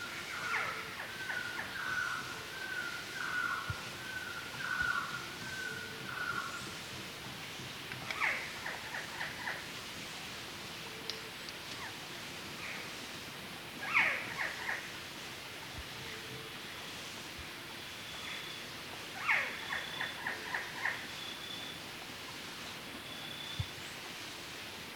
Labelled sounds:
White-tipped Quetzal (Pharomachrus fulgidus)
- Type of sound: call